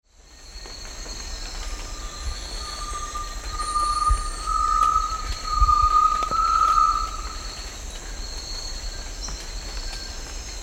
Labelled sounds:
Great Tinamou (Tinamus major)
- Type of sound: song
- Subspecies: latifrons
- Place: Esmeraldas: Playa de Oro, village and vicinity, Río Santiago, Ecuador
- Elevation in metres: 200
- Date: 1999-10-18